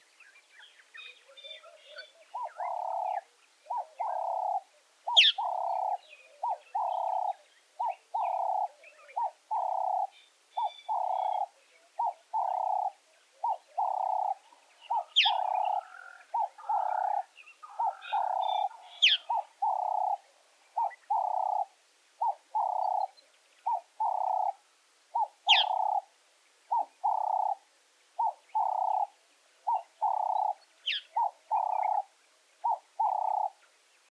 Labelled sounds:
Ring-necked Dove (Streptopelia capicola)
- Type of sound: call
- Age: adult
- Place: JB Marks Local Municipality (near Buffelsvallei), Southern DC, North West, South Africa
- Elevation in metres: 1400
- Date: 2021-09-01 06:30